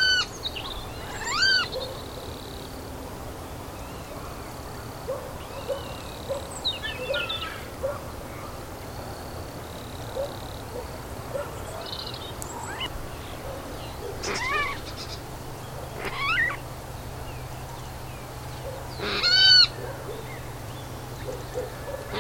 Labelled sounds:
Water Rail (Rallus aquaticus)
- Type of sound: call